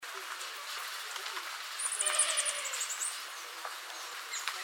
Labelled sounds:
Antillean Mango (Anthracothorax dominicus)
- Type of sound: call
- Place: La Parguera, Puerto Rico
- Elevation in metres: 2
- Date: 2009-04-02 11:25
- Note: Calls from a female at take-off in town